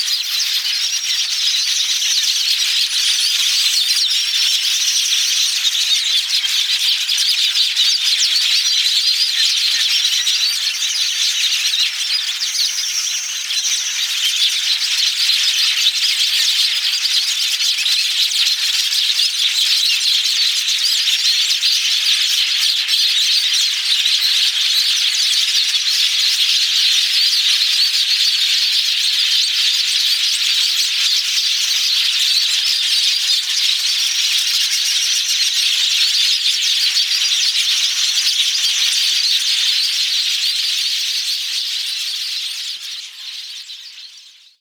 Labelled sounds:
Village Weaver (Ploceus cucullatus)
- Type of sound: song